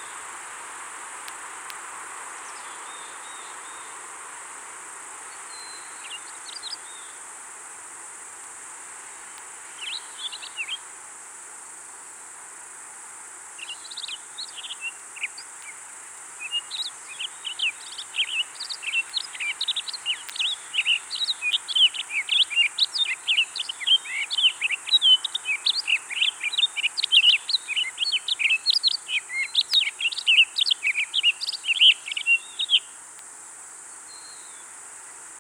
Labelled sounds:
Townsend's Solitaire (Myadestes townsendi)
- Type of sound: song